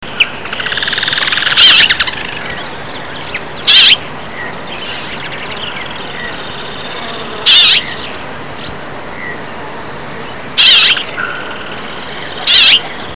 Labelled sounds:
White-bellied Seedeater (Sporophila leucoptera)
- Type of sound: call
- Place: Reserva Ecológica de Guapiaçu, RJ, Brazil
- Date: 2007-07-25 10:30